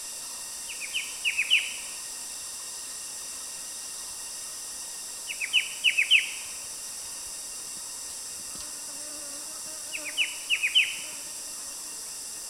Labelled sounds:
Blyth's Shrike-babbler (Pteruthius aeralatus)
- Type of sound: song
- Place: Kaeng Krachan National Park, Panoenthung Campsite, Km 30, Phetchaburi, Thailand
- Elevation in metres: 950
- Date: 2014-03-13 10:30
- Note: One in forest canopy at km 29.5, just below summit